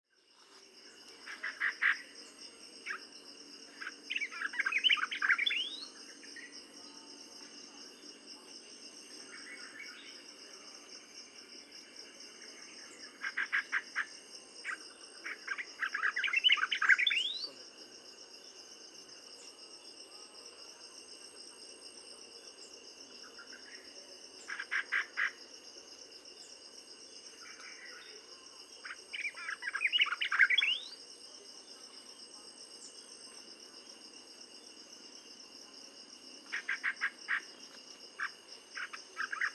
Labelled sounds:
Little Greenbul (Eurillas virens)
- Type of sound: song
- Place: Kakum NP, Ghana
- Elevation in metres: 140
- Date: 2017-11-04 16:05